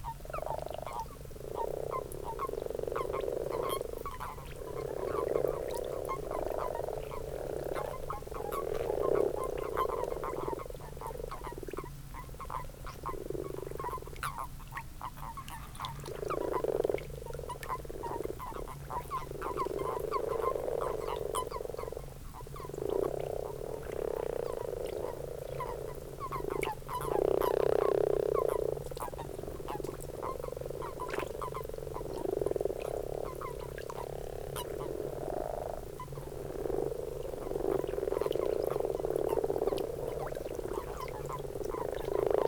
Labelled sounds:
Common Frog (Rana temporaria)
- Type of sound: advertisement call